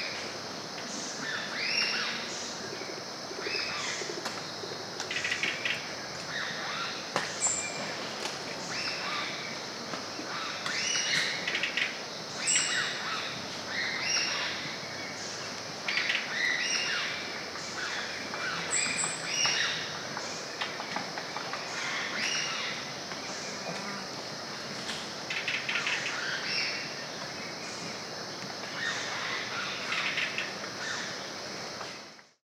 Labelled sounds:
Jungle Babbler (Argya striata)
- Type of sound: call